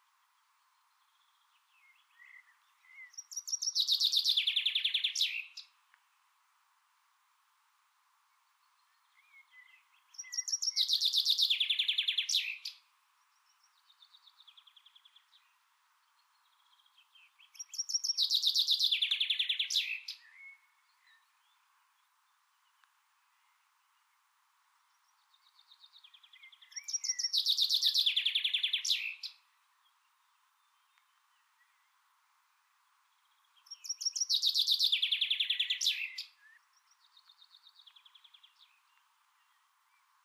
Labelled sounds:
Common Chaffinch (Fringilla coelebs)
- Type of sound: song